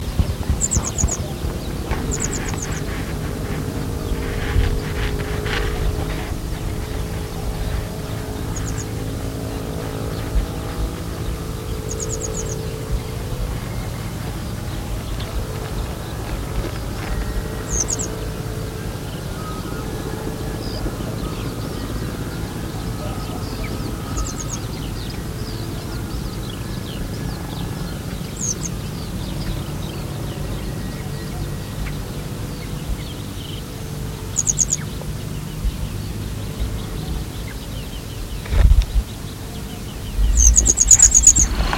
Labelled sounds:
Eastern Yellow Wagtail (Motacilla tschutschensis)
- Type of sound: song
- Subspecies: macronyx
- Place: just outside of Gunghe, China
- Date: 2005-06-21
- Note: Previously published on AVoCet as AV5311. Certainty: slightly less than 100%. ID determined by: seen; second cut of the male Eastern Grey-headed Wagtail, think the the race is macronyx. GPS: Threatened Birds of Asia. Habitat: at the edge of the floodplain of the wadi. very last phrase is made as a low song flight, dropping into quite tall grass narration sounds fast